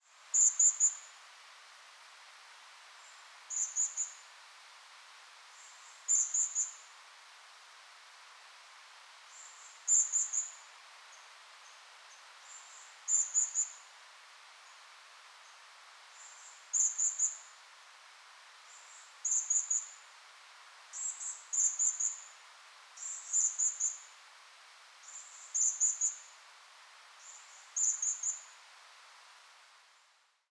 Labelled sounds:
Vernal Hanging Parrot (Loriculus vernalis)
- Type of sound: call
- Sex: female
- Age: adult
- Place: Kala Pathar, Andaman and Nicobar Islands, India
- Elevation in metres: 80
- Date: 2022-12-16 12:00